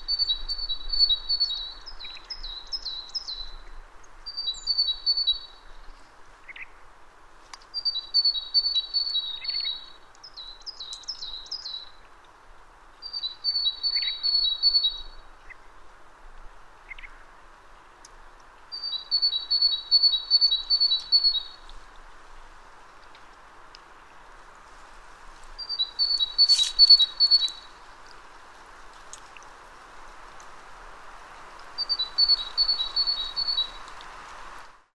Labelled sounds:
Great Tit (Parus major)
- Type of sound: song